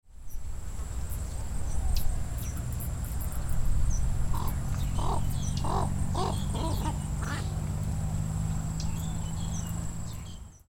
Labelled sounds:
Chinese Pond Heron (Ardeola bacchus)
- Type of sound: call
- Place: Nam Kham Nature Reserve, Chiang Saen District, Chiang Rai, Thailand
- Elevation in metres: 360
- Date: 2008-10-17 15:56